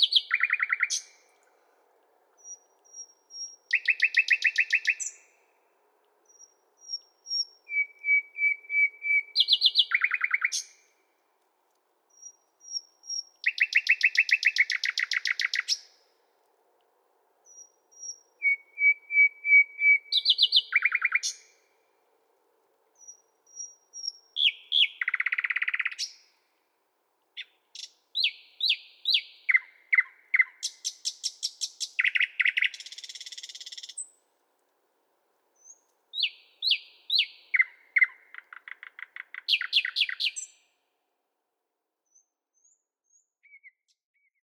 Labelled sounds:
Common Nightingale (Luscinia megarhynchos)
- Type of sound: song